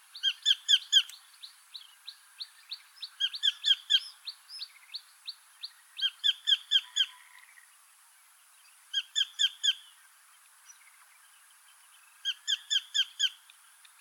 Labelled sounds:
Collared Kingfisher (Todiramphus chloris)
- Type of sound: call